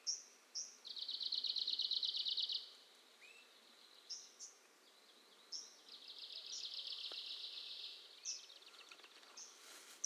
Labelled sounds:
Arctic Warbler (Phylloscopus borealis)
- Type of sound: call